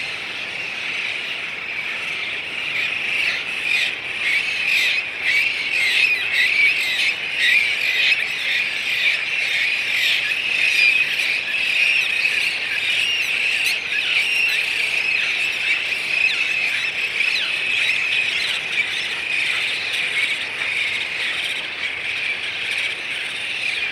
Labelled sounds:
Cassin's Auklet (Ptychoramphus aleuticus)
- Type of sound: song